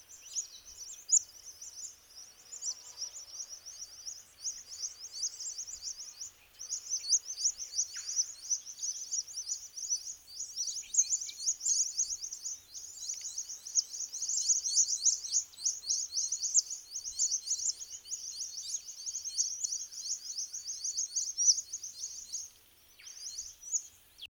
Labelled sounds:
New Holland Honeyeater (Phylidonyris novaehollandiae)
- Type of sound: call